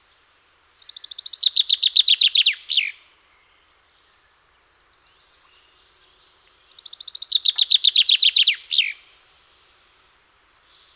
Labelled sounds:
Common Chaffinch (Fringilla coelebs)
- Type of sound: song